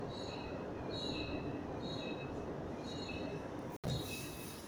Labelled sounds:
Magpie-lark (Grallina cyanoleuca)
- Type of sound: call, song
- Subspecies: cyanoleuca
- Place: Mascot, The Council of the City of Botany Bay, New South Wales, Australia
- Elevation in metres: 10
- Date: 2018-11-25 10:52
- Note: Typical duet song/calls